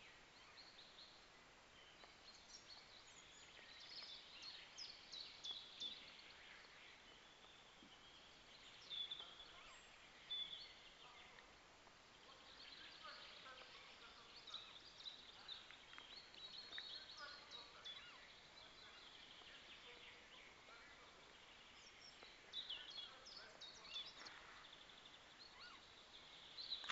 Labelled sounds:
Western Marsh Harrier (Circus aeruginosus)